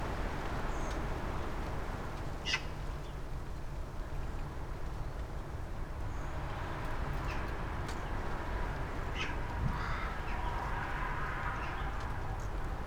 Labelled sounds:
Eurasian Magpie (Pica pica)
- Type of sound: call
- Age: adult
- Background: Rook (Corvus frugilegus)
- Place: Ryedale District, (near Helperthorpe), North Yorkshire, England, United Kingdom
- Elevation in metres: 80
- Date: 2020-01-05 09:08
- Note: Magpie call ... SASS ... not filtered ... background noise ... one call ... taken from extended recording